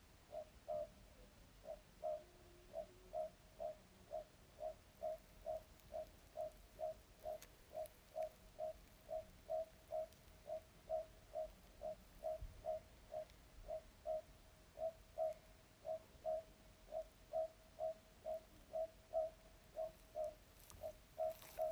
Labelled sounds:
Australian Boobook (Ninox boobook)
- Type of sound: call
- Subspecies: ocellata
- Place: Donnelly River, Shire of Nannup, Western Australia, Australia
- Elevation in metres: 240
- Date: 2020-07-18 10:00
- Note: Continuous call, sometimes breaking into typical two-note call. Was calling to a presumed mate in a pair, which was making a braying call in response (see XC577713), .e. possible courtship/bonding call